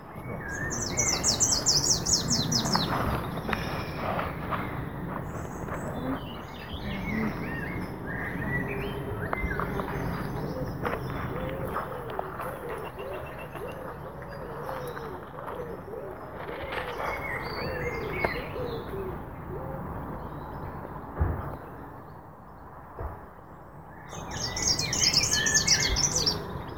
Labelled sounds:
Greenish Warbler (Phylloscopus trochiloides)
- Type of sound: song
- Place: RSPB Titchwell, Norfolk, England, United Kingdom
- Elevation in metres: 0
- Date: 2018-05-25 13:30